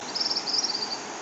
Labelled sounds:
Tropical Kingbird (Tyrannus melancholicus)
- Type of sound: call
- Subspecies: melancholicus
- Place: Santa María, Boyacá, Colombia
- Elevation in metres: 800
- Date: 2016-06-15 09:45